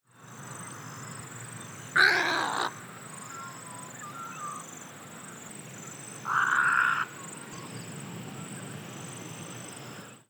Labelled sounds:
White-faced Heron (Egretta novaehollandiae)
- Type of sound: call
- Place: Guyra, Armidale Regional Council, New South Wales, Australia
- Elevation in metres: 1300
- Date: 2022-02-19 09:30